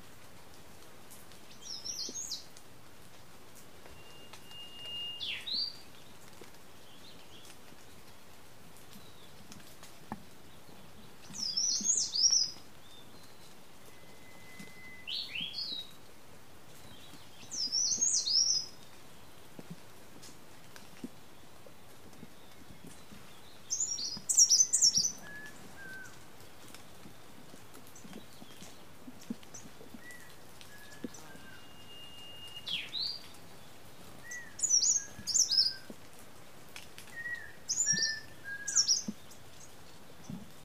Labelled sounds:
Kloss's Leaf Warbler (Phylloscopus ogilviegranti)
- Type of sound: song